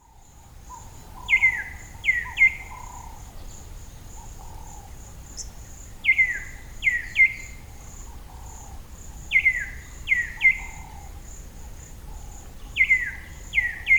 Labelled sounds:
African Emerald Cuckoo (Chrysococcyx cupreus)
- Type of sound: song
- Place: Zambia Mosi-oa-Tunya NP, Livingstone, Southern, Zambia
- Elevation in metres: 900
- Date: 2013-03-07 09:00